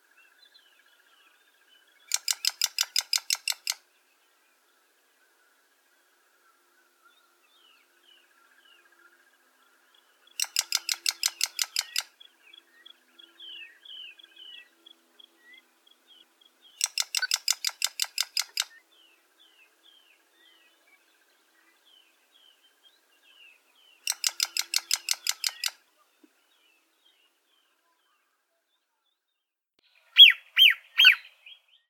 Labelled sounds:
Black-backed Puffback (Dryoscopus cubla)